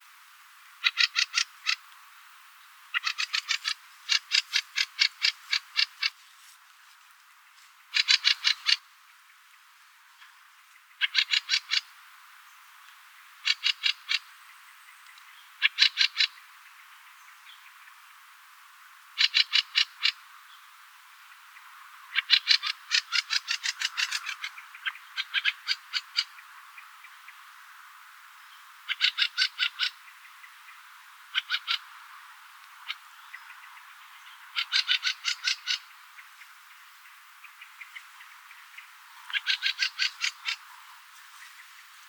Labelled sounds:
Fieldfare (Turdus pilaris)
- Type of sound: call
- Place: Gmina Michałowo (near Rybaki), białostocki, podlaskie, Poland
- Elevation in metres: 140
- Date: 2016-07-15 15:30